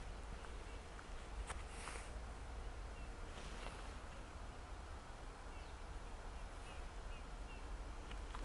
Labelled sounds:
Eurasian Bullfinch (Pyrrhula pyrrhula)
- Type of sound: call, flight call
- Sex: female, male
- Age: adult
- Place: Kęty Kryta Pływalnia (near Kęty), Oświęcim County, Lesser Poland Voivodeship, Poland
- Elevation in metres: 280
- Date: 2021-12-27 11:30
- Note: about 3 birds in a swamp